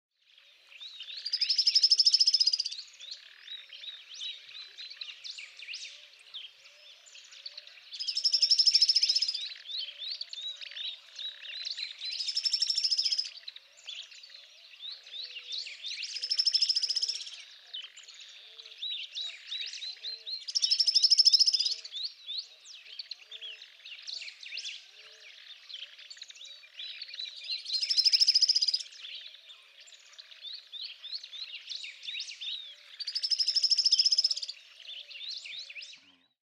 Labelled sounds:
Stripe-crowned Spinetail (Cranioleuca pyrrhophia)
- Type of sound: song
- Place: North-east of La Para, Mar Chiquita, Córdoba, Argentina
- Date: 2013-10-29 06:00
- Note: Also: Masked Gnatcatcher